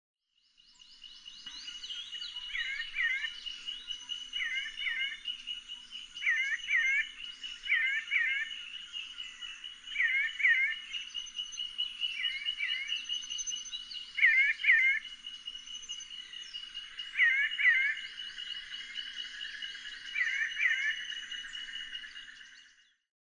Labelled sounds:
Yellow-browed Camaroptera (Camaroptera superciliaris)
- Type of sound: song
- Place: Atewa Range, Sagyimase, Ghana
- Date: 2022-03-11 08:30